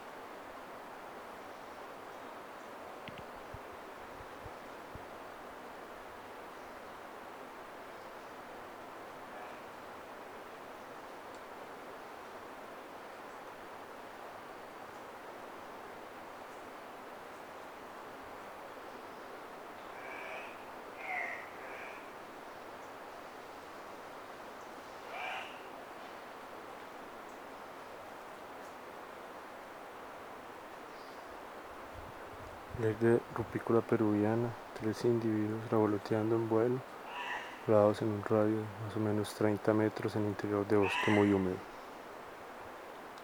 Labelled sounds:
Andean Cock-of-the-rock (Rupicola peruvianus)
- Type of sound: song